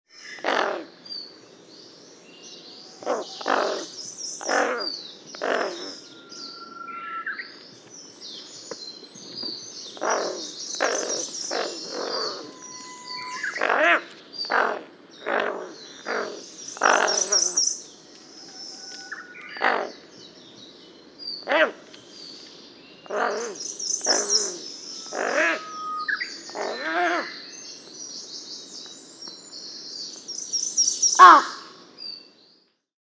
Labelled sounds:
Large-billed Crow (Corvus macrorhynchos)